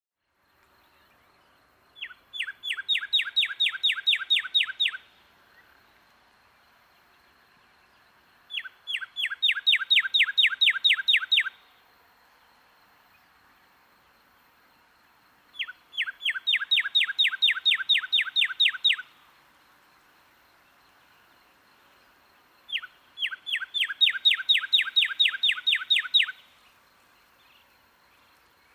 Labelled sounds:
Northern Cardinal (Cardinalis cardinalis)
- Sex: male
- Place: Bentsen-Rio Grande SP, Texas, United States
- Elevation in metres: 40
- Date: 2015-05-13 08:32